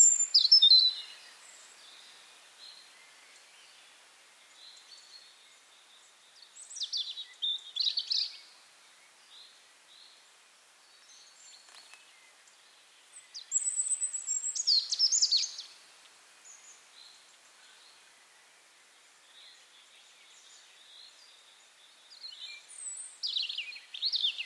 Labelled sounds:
European Robin (Erithacus rubecula)
- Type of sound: song